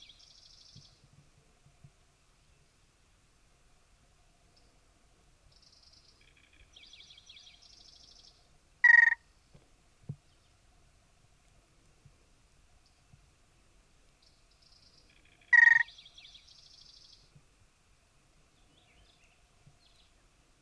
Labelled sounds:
Swinhoe's Rail (Coturnicops exquisitus)
- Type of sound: song